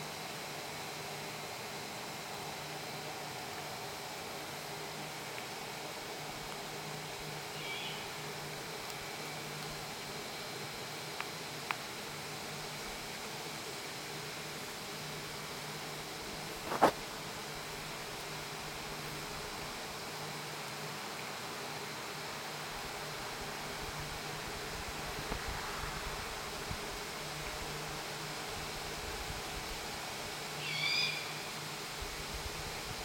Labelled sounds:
Great Horned Owl (Bubo virginianus)
- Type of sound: begging call